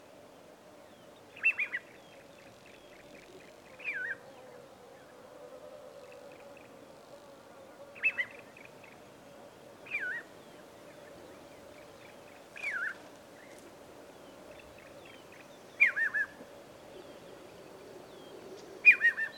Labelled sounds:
Red-faced Mousebird (Urocolius indicus)
- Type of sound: song
- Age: adult
- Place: Makana Local Municipality (near KwaNdwanyana), Western District, Eastern Cape, South Africa
- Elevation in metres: 120
- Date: 2021-02-09 08:00
- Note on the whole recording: Birds singing from a bush near a river in mid summer